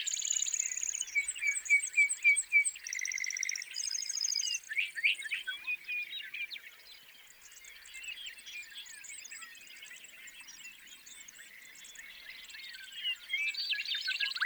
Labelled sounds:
Lark Bunting (Calamospiza melanocorys)